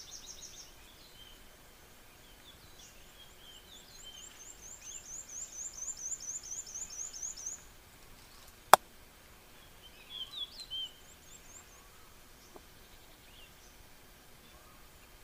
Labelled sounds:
Indochinese Bush Lark (Mirafra erythrocephala)
- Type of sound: song